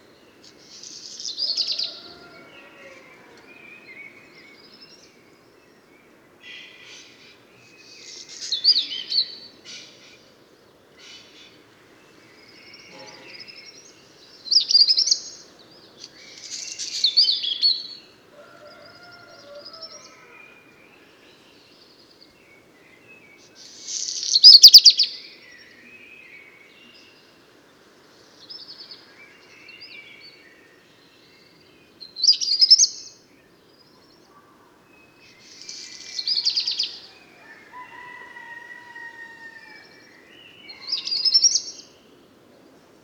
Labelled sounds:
Black Redstart (Phoenicurus ochruros)
- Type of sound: song